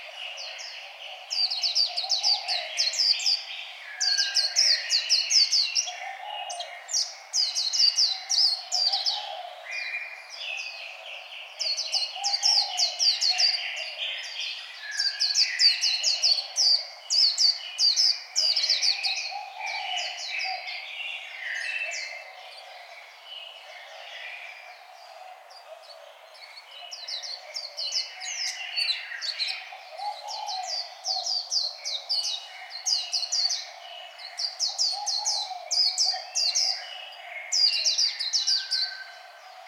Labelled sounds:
Swinhoe's White-eye (Zosterops simplex)
- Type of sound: dawn song